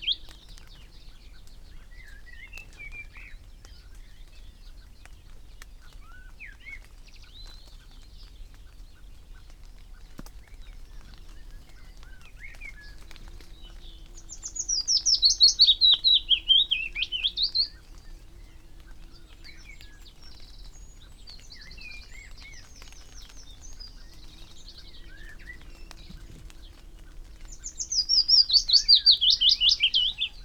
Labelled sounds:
Willow Warbler (Phylloscopus trochilus)
- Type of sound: song